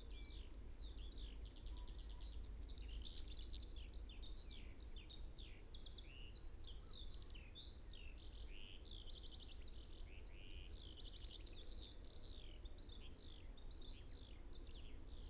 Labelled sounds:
Corn Bunting (Emberiza calandra)
- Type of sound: song